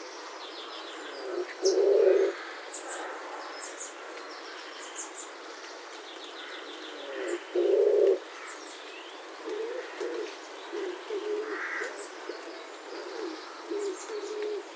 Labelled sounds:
Common Wood Pigeon (Columba palumbus)
- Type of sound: song